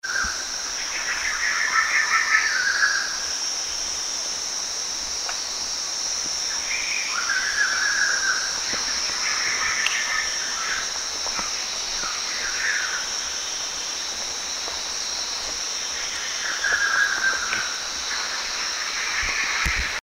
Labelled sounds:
White-crested Laughingthrush (Garrulax leucolophus)
- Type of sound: call
- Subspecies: leucolophus
- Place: Tingtibi, Zhemgang, Bhutan
- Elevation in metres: 550
- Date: 2012-11-12 16:00